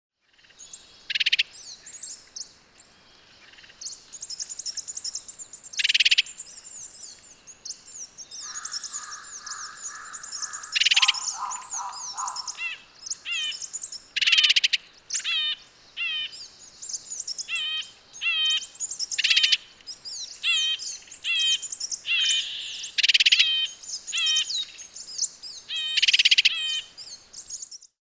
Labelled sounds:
Rusty-tailed Flycatcher (Ficedula ruficauda)
- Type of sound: call
- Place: Yusmarg, Jammu and Kashmir, India
- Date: 2019-06-26 6:05